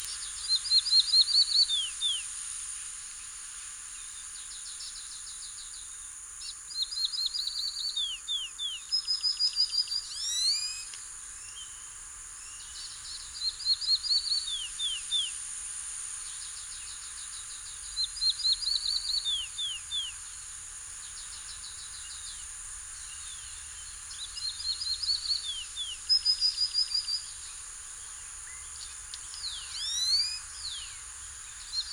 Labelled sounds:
Morelet's Seedeater (Sporophila morelleti)
- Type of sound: song
- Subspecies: morelleti
- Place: Chacalal, Solidaridad, Quintana Roo, Mexico
- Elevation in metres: 0
- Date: 2018-07-30 07:00